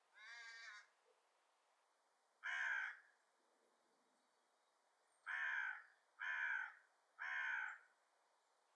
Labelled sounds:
Carrion Crow (Corvus corone)
- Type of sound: call
- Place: Fontaine-le-Comte, Vienne, Nouvelle-Aquitaine, France
- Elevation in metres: 120
- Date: 2019-12-15 12:00